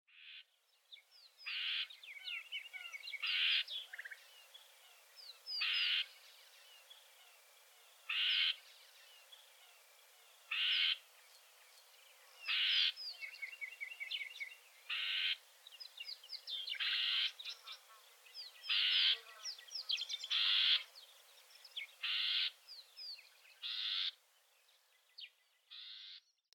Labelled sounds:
Common Whitethroat (Curruca communis)
- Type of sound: alarm call
- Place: City of Matlosana (near Hartbeesfontein), Southern DC, North West, South Africa
- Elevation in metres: 1500
- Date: 2021-12-19 15:00